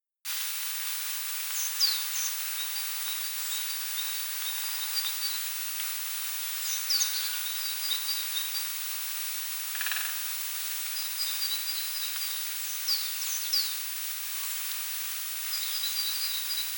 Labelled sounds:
Great Spotted Woodpecker (Dendrocopos major)
- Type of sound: drumming
- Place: Laire, Doubs, Franche-Comté, France
- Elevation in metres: 400
- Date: 2016-02-02 10:20
- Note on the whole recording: 3 Dendrocopos major